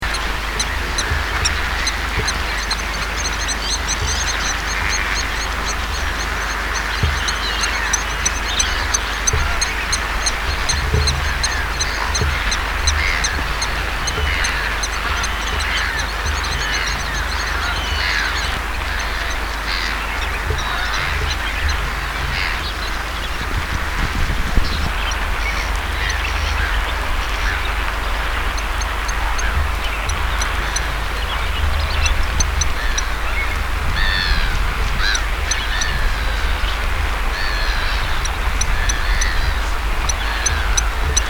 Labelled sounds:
Blacksmith Lapwing (Vanellus armatus)
- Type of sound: call
- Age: adult
- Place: Nakuru, Nakuru County, Kenya
- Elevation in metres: 1800
- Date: 2004-07-27 08:00
- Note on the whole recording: Recorded early morning on shore of Lake Nakuru. Large number of flamingoes out in lake, pelicans further off, gulls circling. Recorded with Sony Minidisc MZ-R700; fed via iMic to iMac G4 set for aiff, level normalizer applied; converted to mp3